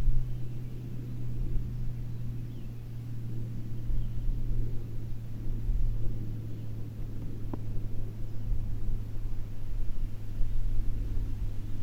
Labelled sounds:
Willow Warbler (Phylloscopus trochilus)
- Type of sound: song